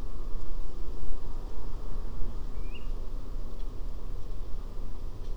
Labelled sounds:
Common Ringed Plover (Charadrius hiaticula)
- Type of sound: call, flight call, nocturnal flight call
- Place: Rosslare Harbour, Wexford, County Wexford, Ireland
- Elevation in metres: 20
- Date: 2023-08-26 01:00